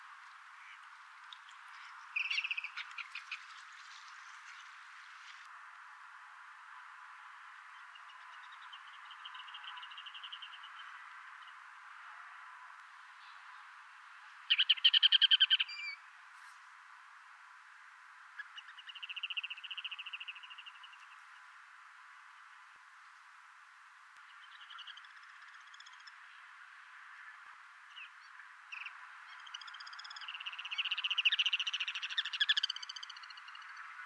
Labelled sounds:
Ruddy Turnstone (Arenaria interpres)
- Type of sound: alarm call
- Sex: female, male
- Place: Selnesbukta, Tromsø, Norway
- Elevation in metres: 0
- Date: 2016-05-27 15:30
- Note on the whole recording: Stitched together from a long sequence, lots of traffic behind the scene ab. 100 meters away this friday afternoon. 2 birds feeding together in rocky shoreline. No noise filter, only High pass filter 1500Hz